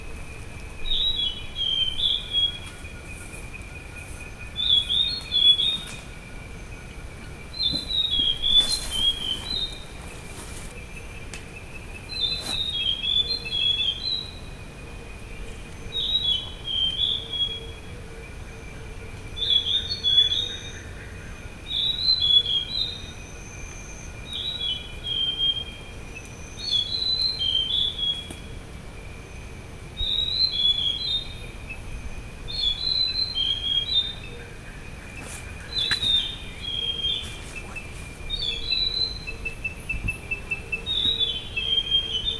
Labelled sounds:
Forest Robin (Stiphrornis erythrothorax)
- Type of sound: song
- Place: Tiwai Island Wildlife Sanctuary, Sierra Leone
- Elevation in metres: 130
- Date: 2022-12-06 10:30